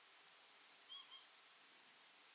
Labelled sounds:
Northern Lapwing (Vanellus vanellus)
- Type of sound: nocturnal flight call
- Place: Nijmegen, Nijmegen, Gelderland, Netherlands
- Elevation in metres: 30
- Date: 2020-06-10 00:05